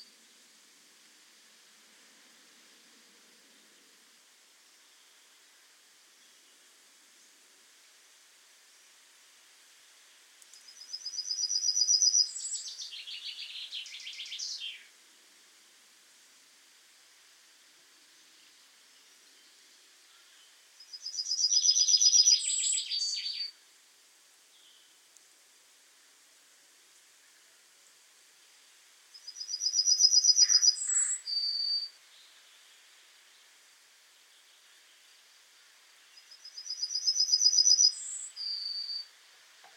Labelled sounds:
Yellowhammer (Emberiza citrinella)
- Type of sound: song